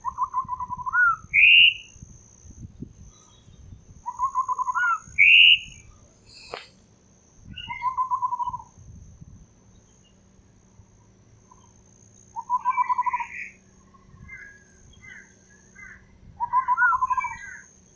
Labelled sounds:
Taiwan Scimitar Babbler (Pomatorhinus musicus)
- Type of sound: song
- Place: Taiwan, New Taipei City
- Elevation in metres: 280
- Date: 2020-03-06 09:00